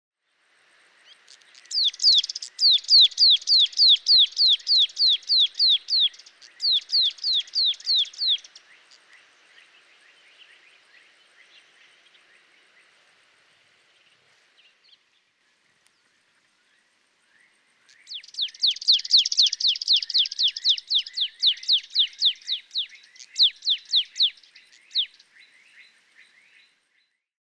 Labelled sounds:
Red-winged Prinia (Prinia erythroptera)
- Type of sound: song
- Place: Tujering, Gambia
- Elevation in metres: 20
- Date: 2018-06-19 17:00